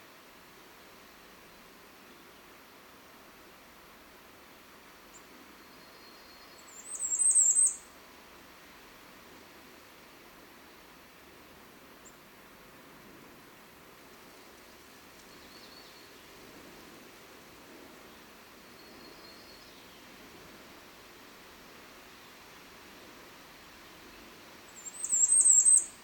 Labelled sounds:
Bay-breasted Warbler (Setophaga castanea)
- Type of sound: song